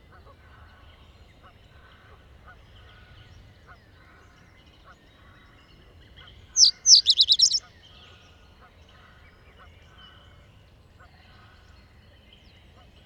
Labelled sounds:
Common Reed Bunting (Emberiza schoeniclus)
- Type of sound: song